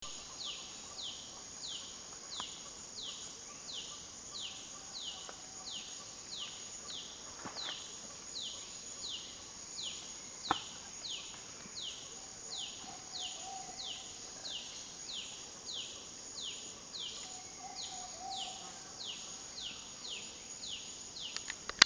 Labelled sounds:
White-throated Shrike-Tanager (Lanio leucothorax)
- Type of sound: call
- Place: Montañas de Colón, Reserva Tawahka-Asangni, Gracias a Dios Department, Honduras
- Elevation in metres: 380
- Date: 2017-04-01 11:00